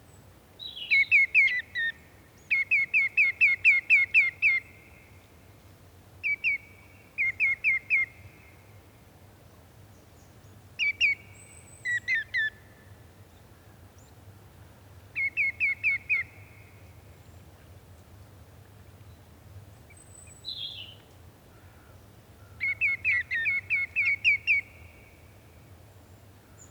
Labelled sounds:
Common Greenshank (Tringa nebularia)
- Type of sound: call